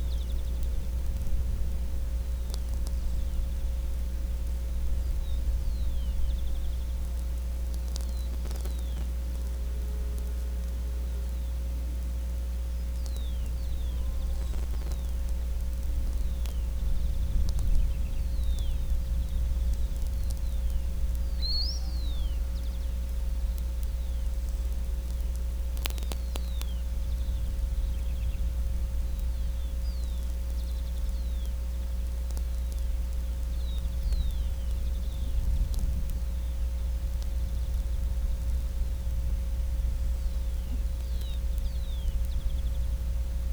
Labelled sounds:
Curve-billed Tinamou (Nothoprocta curvirostris)
- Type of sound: song